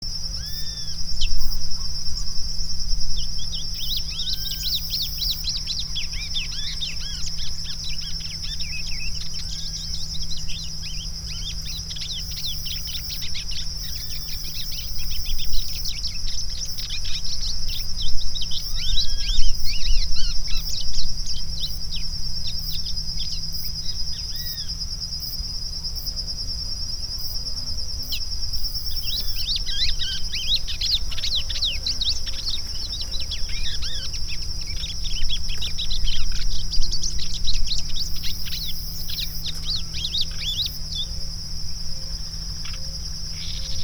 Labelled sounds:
Rusty-collared Seedeater (Sporophila collaris)
- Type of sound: song
- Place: Dunas, área de proteção ambiental, Las Acácias - Pelotas, Rio Grande do Sul, Brazil
- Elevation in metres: 0
- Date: 2008-12-06 09:18